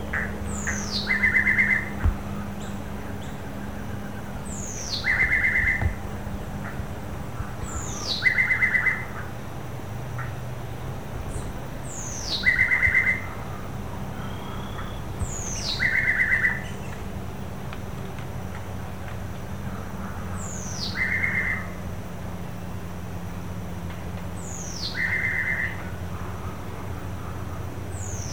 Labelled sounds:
White-breasted Wood Wren (Henicorhina leucosticta)
- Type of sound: song